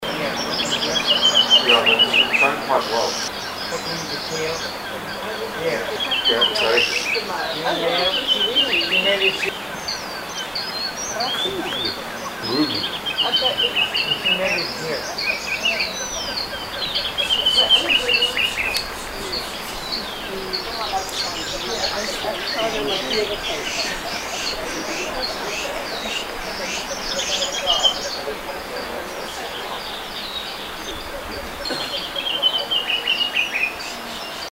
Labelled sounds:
Malagasy Paradise Flycatcher (Terpsiphone mutata)
- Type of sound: song
- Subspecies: mutata
- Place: Ranomafana National Park, Fianarantsoa, Madagascar
- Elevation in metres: 1100
- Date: 2013-11-07 10:30